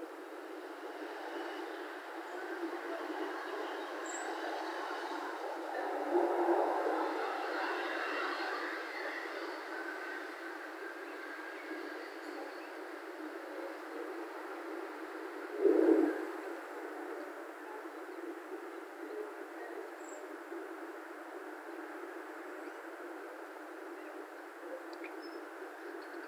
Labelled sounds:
Common Blackbird (Turdus merula)